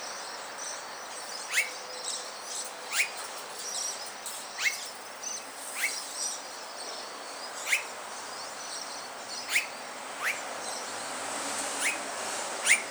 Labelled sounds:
Blue-faced Honeyeater (Entomyzon cyanotis)
- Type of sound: begging call